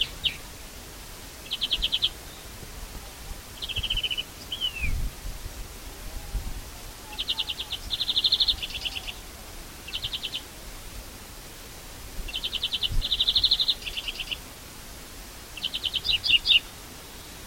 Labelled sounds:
European Greenfinch (Chloris chloris)
- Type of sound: song